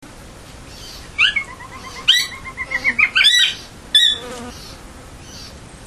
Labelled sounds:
Micronesian Megapode (Megapodius laperouse)
- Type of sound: duet, song
- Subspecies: laperouse
- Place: Alamagan, Micronesia
- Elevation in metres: 90
- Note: Typical duet song from a pair. This recording previously uploaded under incorrect location "Guguan". Amended Dec 15 2015